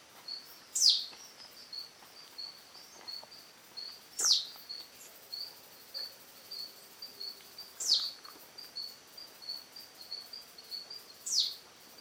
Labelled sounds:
Black-throated Antbird (Myrmophylax atrothorax)
- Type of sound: call
- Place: Sinop, Mato Grosso, Rio azul, Brazil
- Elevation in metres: 320
- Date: 2022-09-22 17:05
- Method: in the hand